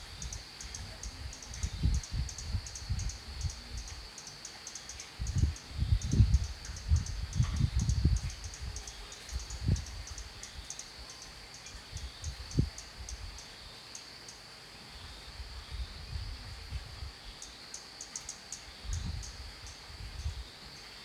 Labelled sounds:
Fire-breasted Flowerpecker (Dicaeum ignipectus)
- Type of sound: call
- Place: Tian Chi, Jian Feng Ling, Hainan, China
- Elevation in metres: 800
- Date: 2023-03-13 14:00